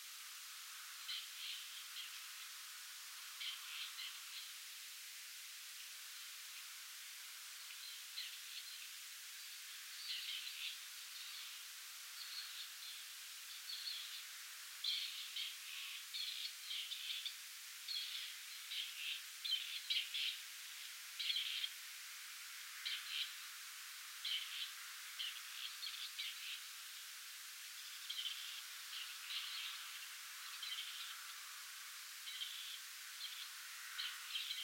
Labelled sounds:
Grey Partridge (Perdix perdix)